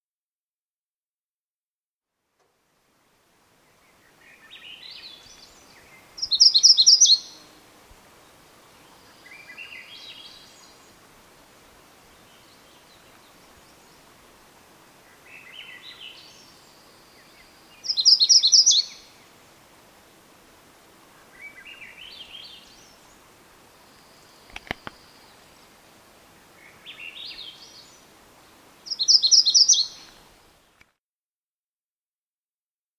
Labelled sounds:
Magnolia Warbler (Setophaga magnolia)
- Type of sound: song
- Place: Fraser-Fort George C, Fraser-Fort George, British Columbia, Canada
- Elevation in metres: 900
- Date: 2016-06-19 20:33
- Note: Clear recording from a parked car window at a range of ~20ft Male bird was calling as it moved through small clusters of willows adjacent to the road